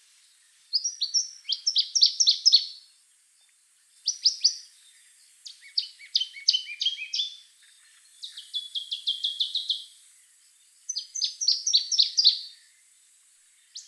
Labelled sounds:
Brown Woodland Warbler (Phylloscopus umbrovirens)
- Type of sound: song